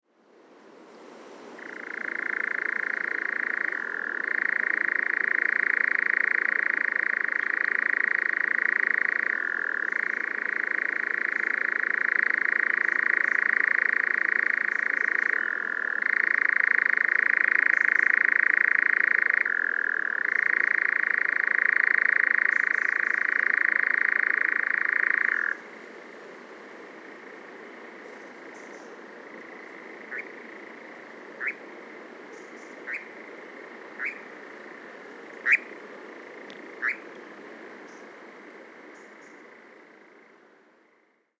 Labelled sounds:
European Nightjar (Caprimulgus europaeus)
- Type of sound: flight call, song
- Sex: male
- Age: adult
- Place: Punta dos Espiños, Carreirón, Arousa, Galicia, Spain
- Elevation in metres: 0
- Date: 2023-06-24 22:30